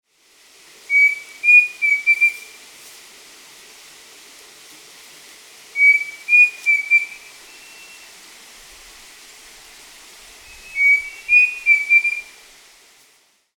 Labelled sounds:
Pavonine Cuckoo (Dromococcyx pavoninus)
- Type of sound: canto
- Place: Gruta da Angélica, Brazil
- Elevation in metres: 565
- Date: 2018-09-14 08:15